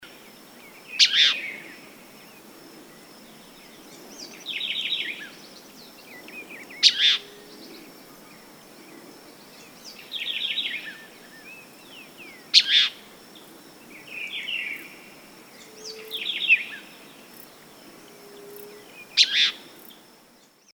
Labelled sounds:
Lesser Elaenia (Elaenia chiriquensis)
- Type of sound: song
- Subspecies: albivertex
- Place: Chapada Diamantina. Lençóis/Capão trail, Brazil
- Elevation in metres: 750
- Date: 2001-11-24 05:40
- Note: Flat area with cerrado vegetation among rocks